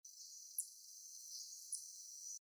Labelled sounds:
Purple-crowned Fairy (Heliothryx barroti)
- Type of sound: call
- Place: Marqués de Comillas, Chiapas, Mexico
- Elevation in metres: 180
- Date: 2017-03-01 09:30